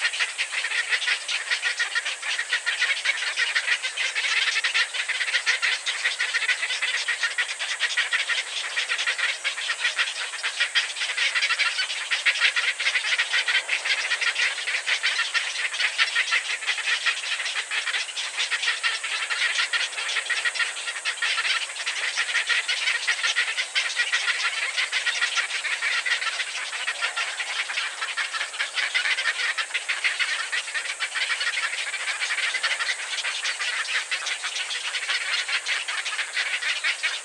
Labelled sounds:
Black-headed Heron (Ardea melanocephala)